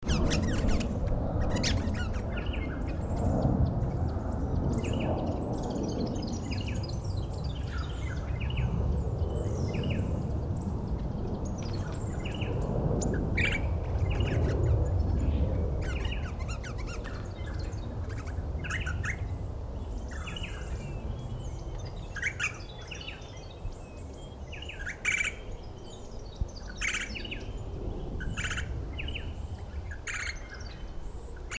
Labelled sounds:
Eastern Rosella (Platycercus eximius)
- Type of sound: song
- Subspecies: eximius
- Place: Campbell Park, Majura, Australian Capital Territory, Australia
- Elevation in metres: 600
- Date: 2014-10-09 18:30